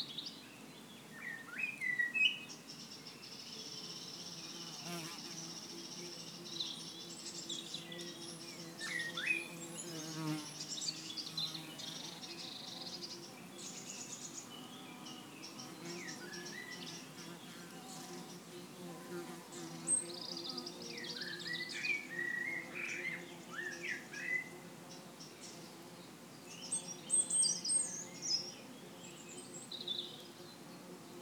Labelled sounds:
Common Blackbird (Turdus merula)
- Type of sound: song